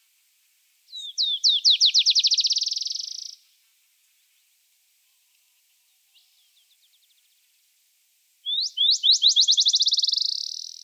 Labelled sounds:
Black-chinned Sparrow (Spizella atrogularis)
- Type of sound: song